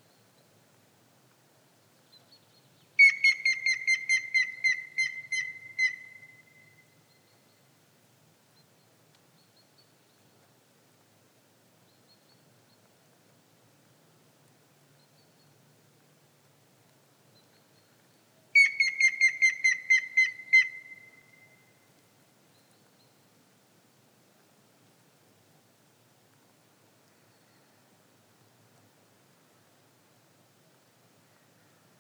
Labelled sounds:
Grey-headed Woodpecker (Picus canus)
- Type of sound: song